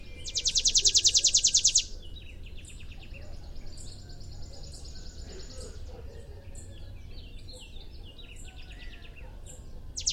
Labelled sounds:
Chipping Sparrow (Spizella passerina)
- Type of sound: song
- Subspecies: mexicana
- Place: Isla de las aves, Atlacomulco, Estado de México, Mexico
- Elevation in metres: 2700
- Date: 2017-06-23 08:00